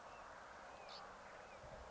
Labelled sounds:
Northern Wheatear (Oenanthe oenanthe)
- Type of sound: call, nocturnal flight call
- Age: adult
- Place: Saintes-Maries-de-la-Mer, Bouches-du-Rhône, Provence-Alpes-Côte d'Azur, France
- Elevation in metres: 0
- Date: 2020-10-18 20:08